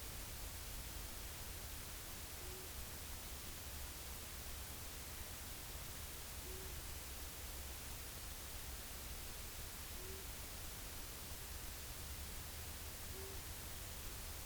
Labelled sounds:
Long-eared Owl (Asio otus)
- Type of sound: song